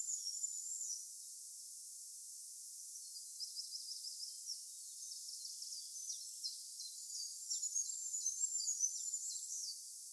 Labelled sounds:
Goldcrest (Regulus regulus)
- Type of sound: song